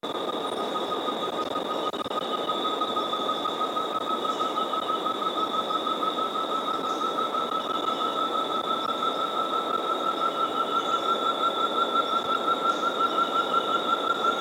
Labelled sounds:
Schwartz's Antthrush (Chamaeza turdina)
- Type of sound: song
- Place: PNN Picachos, San vicente del Caguán, Caquetá, Colombia
- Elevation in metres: 1300
- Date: 1997-11-01